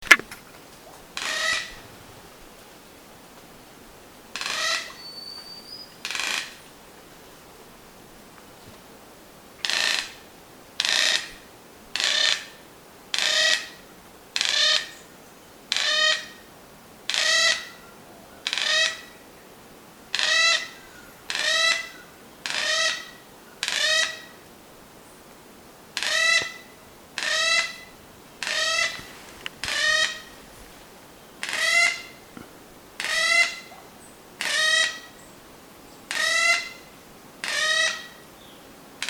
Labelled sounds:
Black-billed Mountain Toucan (Andigena nigrirostris)
- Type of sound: song
- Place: Mesenia Santa Ines, Andes Antioquia, Colombia
- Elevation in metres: 2600
- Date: 2014-06-07 08:00